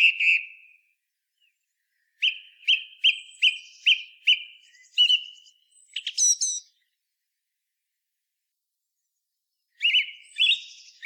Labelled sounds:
Song Thrush (Turdus philomelos)
- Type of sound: song